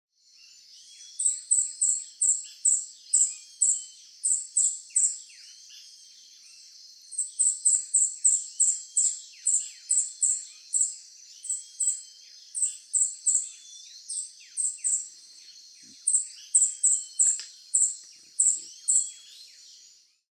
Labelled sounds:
Glittering-throated Emerald (Chionomesa fimbriata)